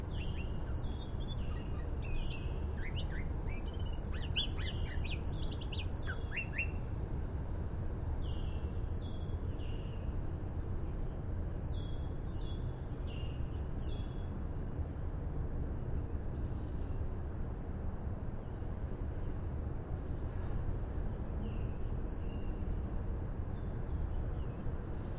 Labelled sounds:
Curve-billed Thrasher (Toxostoma curvirostre)
- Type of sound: song
- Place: Mx, Distrito Federal, Lomas de Bezares, Calle Colina, Mexico
- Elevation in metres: 2400
- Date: 2016-03-03 06:30